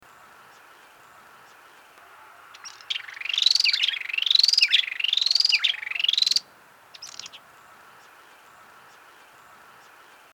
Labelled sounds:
Hunter's Cisticola (Cisticola hunteri)
- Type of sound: song
- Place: Ngorongoro crater rim, picnic site, Arusha Region, Tanzania
- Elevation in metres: 2300
- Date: 2017-11-05 07:28